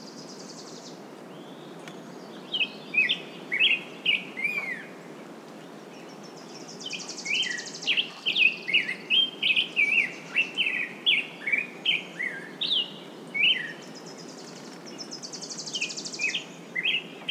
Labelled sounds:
Black-headed Grosbeak (Pheucticus melanocephalus)
- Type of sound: song